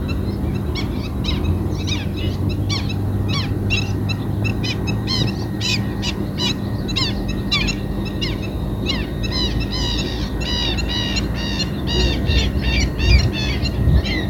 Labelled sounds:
Black-winged Stilt (Himantopus himantopus)
- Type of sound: alarm call
- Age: adult
- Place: Nin, Općina Nin, Zadarska županija, Croatia
- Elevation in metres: 10
- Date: 2021-06-09 12:00